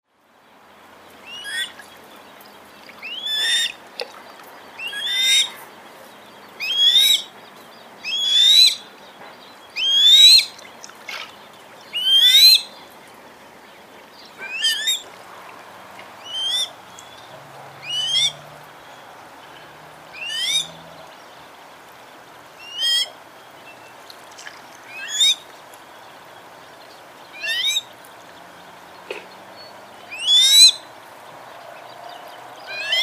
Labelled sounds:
Eurasian Coot (Fulica atra)
- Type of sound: begging call
- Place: Paratico, Provincia di Brescia, Lombardia, Italy
- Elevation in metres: 190
- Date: 2018-06-20 19:57